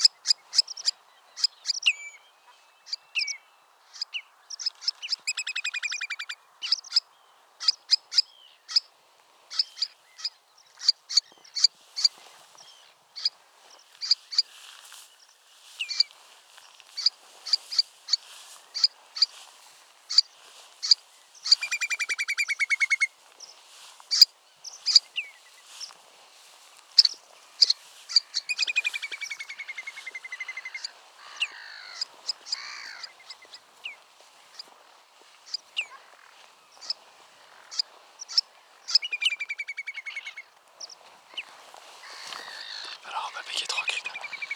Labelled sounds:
Red-necked Phalarope (Phalaropus lobatus)
- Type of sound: alarm call